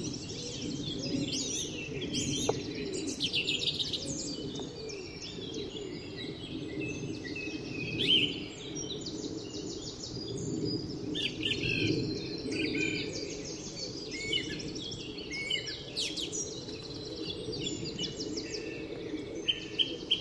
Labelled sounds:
Song Thrush (Turdus philomelos)
- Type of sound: song